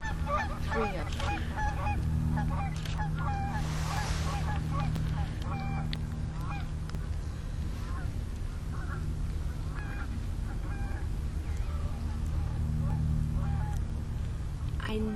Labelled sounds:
Canada Goose (Branta canadensis)
- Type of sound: alarm call, flight call
- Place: Rockefeller State Park Preserve, Sleepy Hollow, New York, United States
- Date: 2011-03-07 13:30
- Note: Pair taking flight